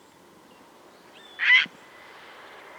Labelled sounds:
Grey Heron (Ardea cinerea)
- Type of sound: flight call
- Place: Les Bréviaires, Yvelines, Île-de-France, France
- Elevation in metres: 170
- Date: 2019-08-03 06:30